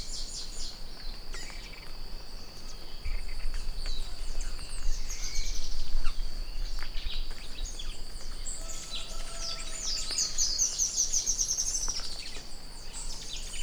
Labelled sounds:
Red-faced Spinetail (Cranioleuca erythrops)
- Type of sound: song